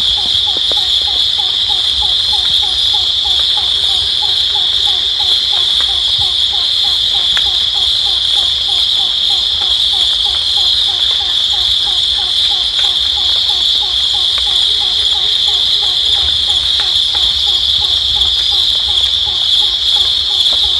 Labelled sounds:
Makira Owl (Athene roseoaxillaris)
- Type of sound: song